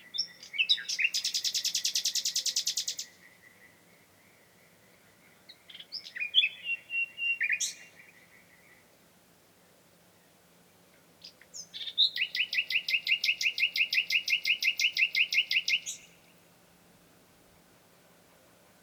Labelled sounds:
Common Nightingale (Luscinia megarhynchos)
- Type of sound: song